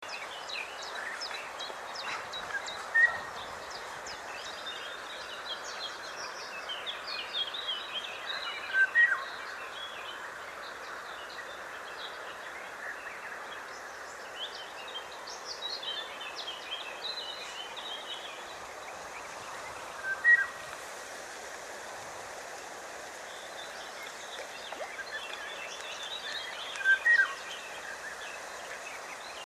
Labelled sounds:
Eurasian Golden Oriole (Oriolus oriolus)
- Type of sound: song
- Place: Handschuhsheimer Feld, (near Heidelberg), Baden-Württemberg, Germany
- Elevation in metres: 110
- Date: 2019-07-07 06:28